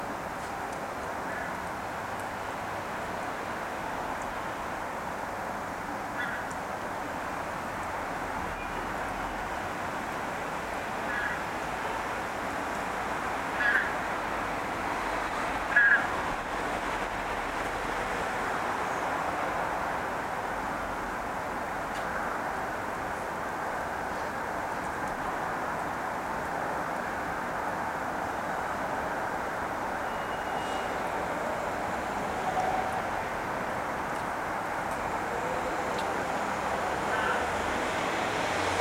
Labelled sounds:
Tundra Bean Goose (Anser serrirostris)
- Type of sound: nocturnal flight call
- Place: Dunkerque, Nord, Hauts-de-France, France
- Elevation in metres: 10
- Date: 2020-11-28 19:23